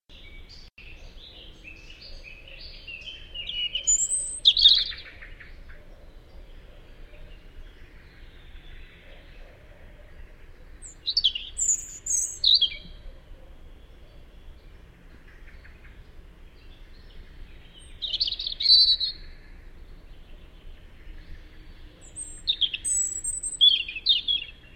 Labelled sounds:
European Robin (Erithacus rubecula)
- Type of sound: song
- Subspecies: rubecula
- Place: Arco da Calheta, Madeira, Portugal
- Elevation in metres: 950
- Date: 2011-05-22 06:50
- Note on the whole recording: deciduous forest